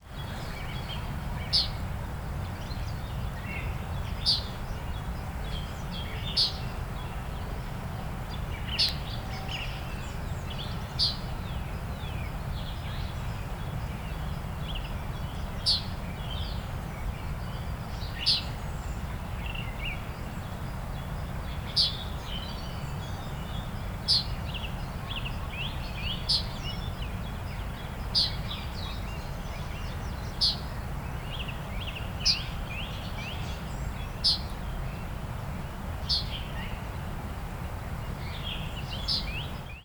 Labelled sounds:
Yellowhammer (Emberiza citrinella)
- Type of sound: call
- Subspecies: citrinella
- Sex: male
- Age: adult
- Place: Kokošovce, Prešov, Prešovský kraj, Slovakia
- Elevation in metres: 460
- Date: 2022-04-18 06:00